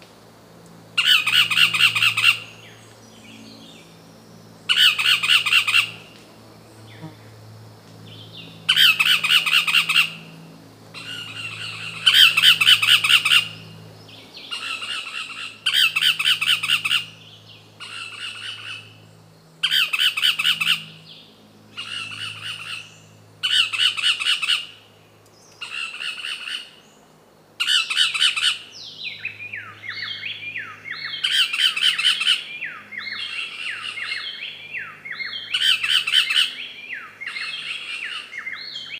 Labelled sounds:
Pernambuco Foliage-gleaner (Automolus lammi)